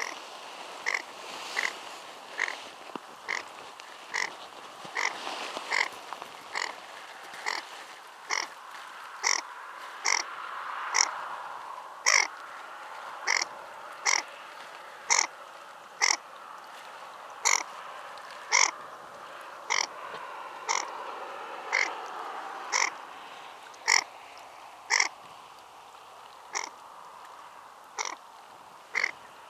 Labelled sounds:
Barrow's Goldeneye (Bucephala islandica)